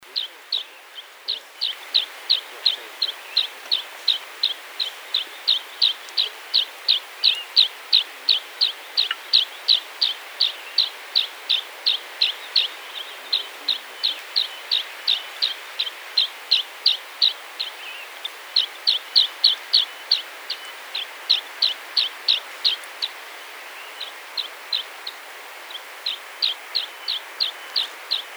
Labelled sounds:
Alpine Accentor (Prunella collaris)
- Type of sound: call
- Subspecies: fennelli
- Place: Xiulin Township (Wulung), Hualien County, Taiwan
- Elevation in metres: 3300
- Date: 2014-05-07 11:10
- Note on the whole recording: Same bird as XC188255